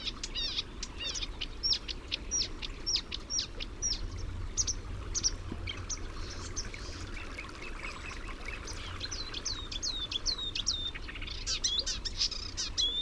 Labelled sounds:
Marsh Warbler (Acrocephalus palustris)